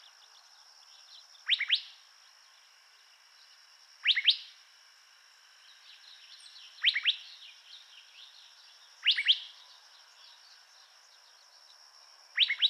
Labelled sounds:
Curve-billed Thrasher (Toxostoma curvirostre)
- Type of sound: call